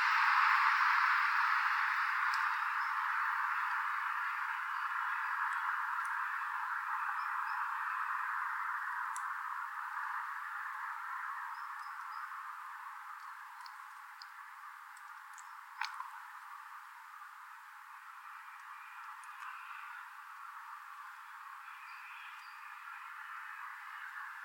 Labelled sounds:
Yellowhammer (Emberiza citrinella)